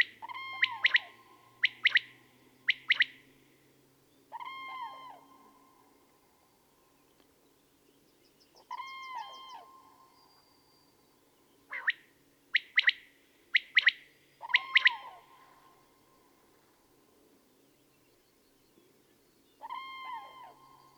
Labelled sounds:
Common Quail (Coturnix coturnix)